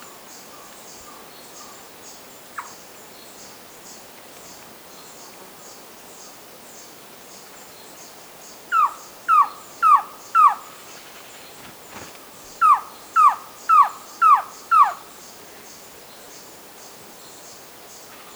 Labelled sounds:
Mountain Trogon (Trogon mexicanus)
- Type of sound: song